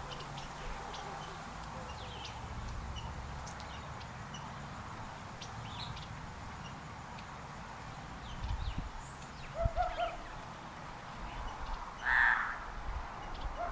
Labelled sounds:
African Hoopoe (Upupa africana)
- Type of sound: call